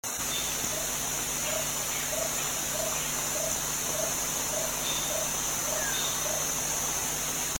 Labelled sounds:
Scarlet-crowned Barbet (Capito aurovirens)
- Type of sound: song
- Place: Paucarillo, rio Orosa, Loreto, Peru
- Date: 1996-08-08